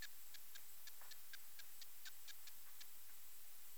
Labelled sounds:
Little Free-tailed Bat (Mops pumilus)
- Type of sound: song
- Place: Illeret (near Ileret), North Horr, Marsabit County, Kenya
- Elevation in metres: 440
- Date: 2017-04-06